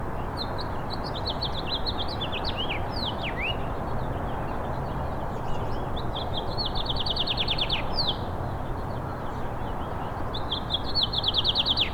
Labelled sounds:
House Finch (Haemorhous mexicanus)
- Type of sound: song
- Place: Glenwood Dr., Boulder, Boulder County, Colorado, United States
- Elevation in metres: 1600
- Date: 2013-03-28 06:30